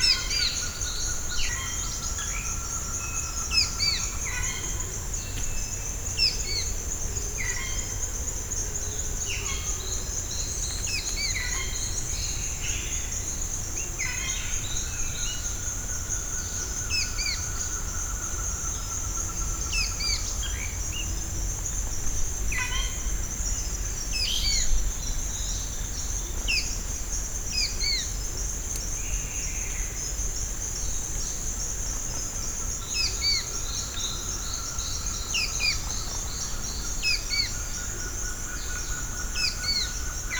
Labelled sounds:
White-flanked Antwren (Myrmotherula axillaris)
- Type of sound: song